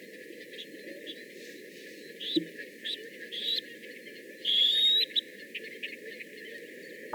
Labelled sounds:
Black-necked Grebe (Podiceps nigricollis)
- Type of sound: call, song
- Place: Harelbeke, West Flanders, Flanders, Belgium
- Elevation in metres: 10
- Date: 2015-03-21 11:00